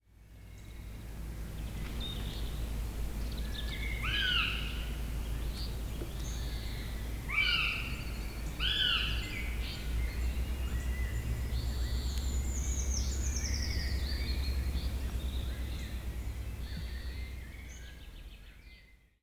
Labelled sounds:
Northern Goshawk (Accipiter gentilis)
- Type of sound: call
- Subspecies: gentilis
- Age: adult
- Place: Naturpark Stromberg-Heuchelberg, Baden-Württemberg, Germany
- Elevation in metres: 400
- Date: 2020-03-28 17:36
- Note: Unattended recording from frequently used forest track in mixed forest. High-pass filter 75 Hz 48 dB, Volume +10 dB. Extract of XC561949. Equipment: Sony PCM-D100. Not exact location due to conservation